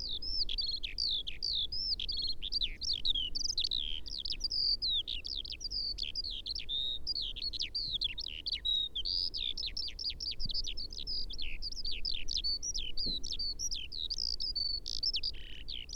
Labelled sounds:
Eurasian Skylark (Alauda arvensis)
- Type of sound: song